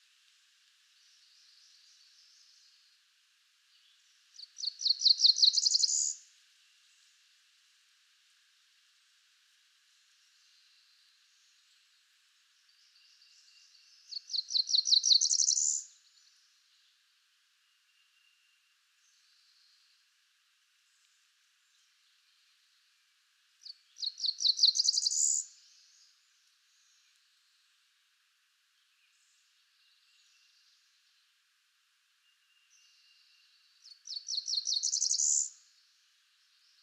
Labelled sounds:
Cerulean Warbler (Setophaga cerulea)
- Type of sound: song